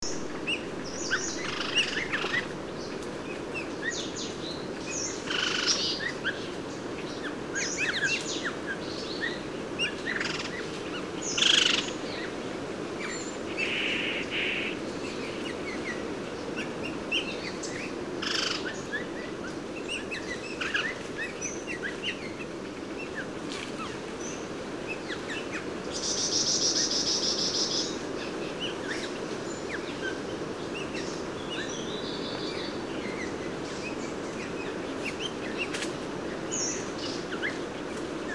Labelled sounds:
White-cheeked Laughingthrush (Pterorhinus vassali)
- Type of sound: call
- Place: Lang Bian mountain reserve, Lâm Đồng, Vietnam
- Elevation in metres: 1800
- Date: 2017-02-08 09:49